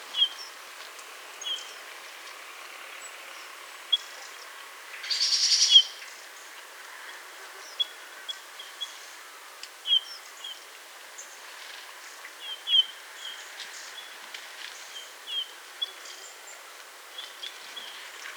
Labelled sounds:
Eurasian Bullfinch (Pyrrhula pyrrhula)
- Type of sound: call
- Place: Armorique Natural Regional Park (near Ouessant), Finistère, Bretagne, France
- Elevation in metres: 30
- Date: 2018-10-29 09:00